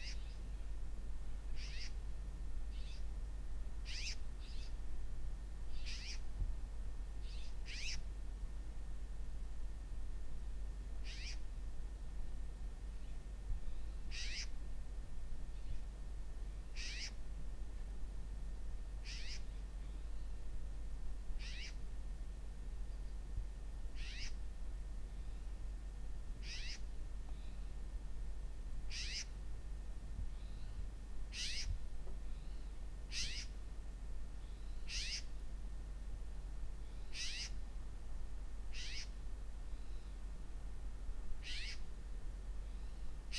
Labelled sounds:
Woodhouse's Scrub Jay (Aphelocoma woodhouseii)
- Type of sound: call